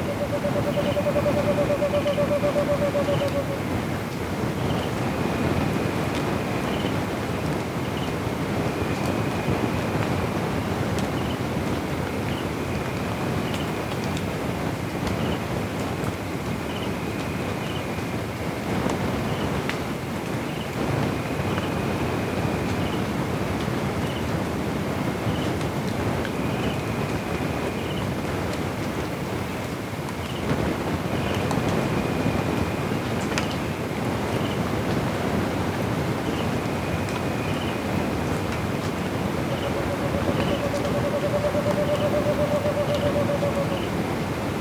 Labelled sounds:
Cinnamon Screech Owl (Megascops petersoni)
- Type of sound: song